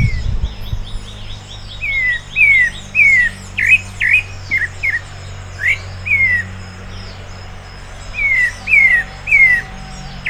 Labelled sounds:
Pale-breasted Thrush (Turdus leucomelas)
- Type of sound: song
- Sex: male
- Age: adult
- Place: vereda santa Ana, Anapoima, Cundinamarca, Colombia
- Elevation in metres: 600
- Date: 2024-01-07 05:45
- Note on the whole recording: Seen very well in a small bush in front a house close to an area of secondary forest well preserved of the municipality of Anapoima. I used a Laica rangefinder to estimate the distance (3 meters)